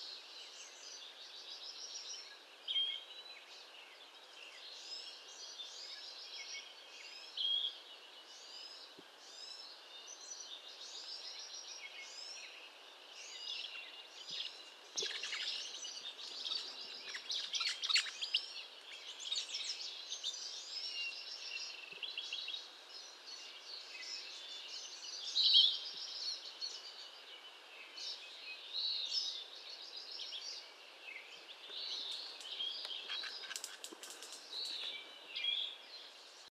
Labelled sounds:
Western Wood Pewee (Contopus sordidulus)